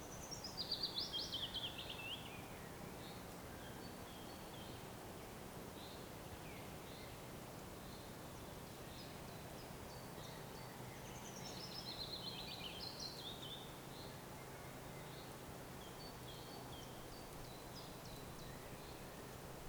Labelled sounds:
Willow Warbler (Phylloscopus trochilus)
- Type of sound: song